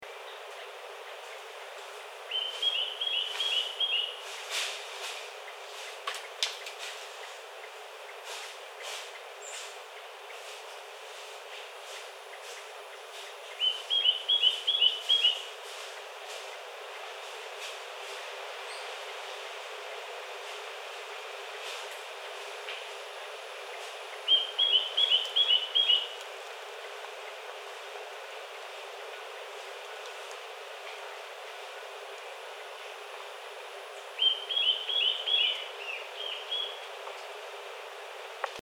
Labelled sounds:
Willis's Antbird (Cercomacroides laeta)
- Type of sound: song
- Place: Sistemas de Trilhas do PPBio, Parque Nacional do Viruá, Caracaraí, Roraima, Brazil
- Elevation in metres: 80
- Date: 2014-03-09 09:00